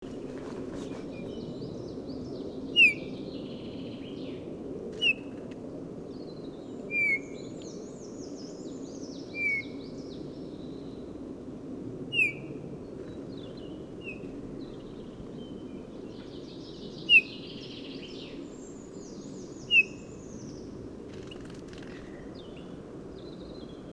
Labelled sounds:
Eurasian Bullfinch (Pyrrhula pyrrhula)
- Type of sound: call
- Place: La Vanoise National Park (near Sollières-Sardières), Savoie, Rhone-Alpes, France
- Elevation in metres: 1600
- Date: 2013-06-24 08:30